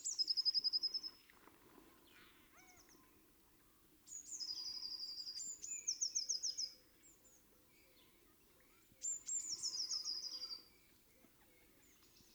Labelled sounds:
Eurasian Blue Tit (Cyanistes caeruleus)
- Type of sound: song